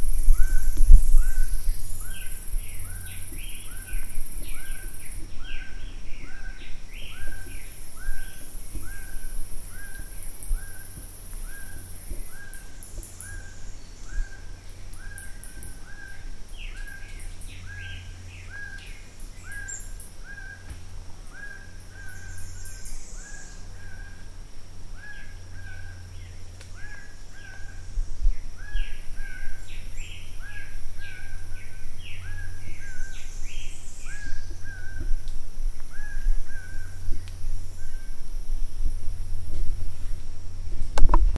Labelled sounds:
Laughing Falcon (Herpetotheres cachinnans)
- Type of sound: song